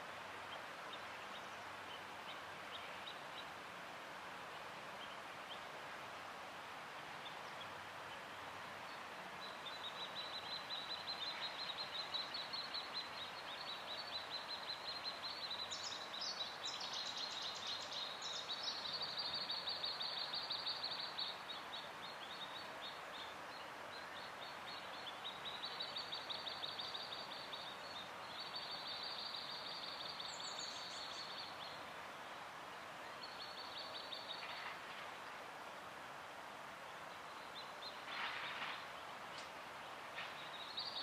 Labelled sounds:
Little Grebe (Tachybaptus ruficollis)
- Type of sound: begging call